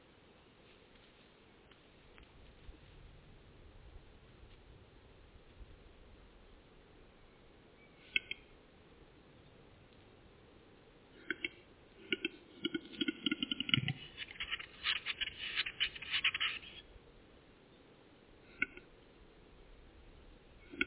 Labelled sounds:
Western Capercaillie (Tetrao urogallus)
- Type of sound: song
- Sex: male
- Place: Protected species, locality unspecified, Sweden
- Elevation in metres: 20
- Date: 2022-04-23 04:00